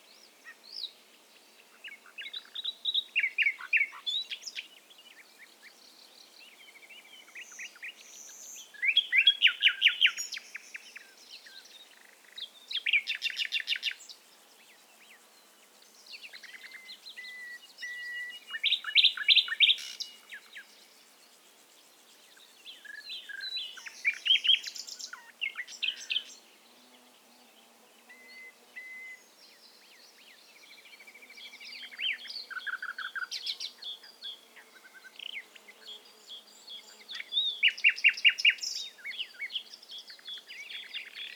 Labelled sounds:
Common Nightingale (Luscinia megarhynchos)
- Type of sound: song